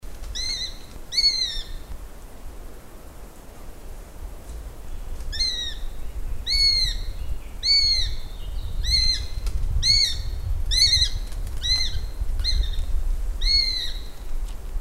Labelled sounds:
Eurasian Sparrowhawk (Accipiter nisus)
- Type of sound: begging call
- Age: juvenile
- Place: Bocchigliero, Province of Cosenza, Calabria, Italy
- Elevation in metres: 1200
- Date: 2010-07-21 09:14
- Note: Nestling calls given close to the nest